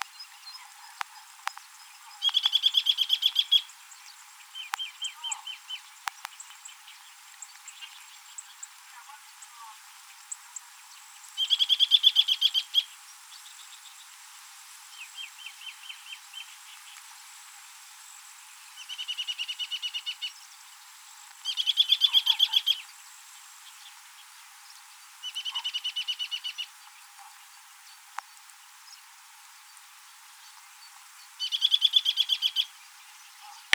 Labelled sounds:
Reed Parrotbill (Calamornis heudei)